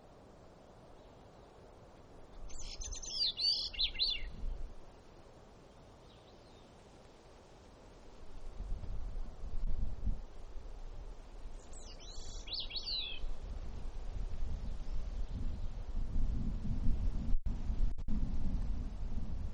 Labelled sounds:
Grey-cheeked Thrush (Catharus minimus)